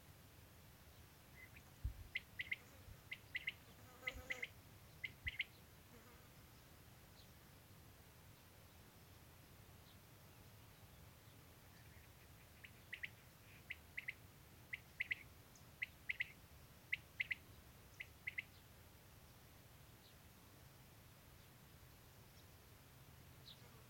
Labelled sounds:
Common Quail (Coturnix coturnix)
- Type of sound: song
- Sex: male
- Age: adult
- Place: Coimbrão, Leiria, Leiria, Portugal
- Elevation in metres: 0
- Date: 2020-08-01 11:00